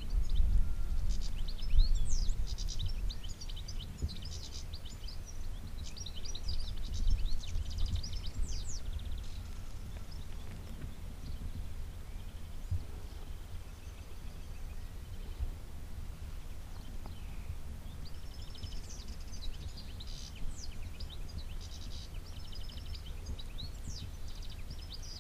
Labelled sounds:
European Goldfinch (Carduelis carduelis)